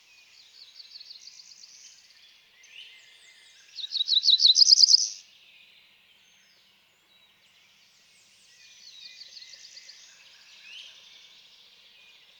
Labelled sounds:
Cerulean Warbler (Setophaga cerulea)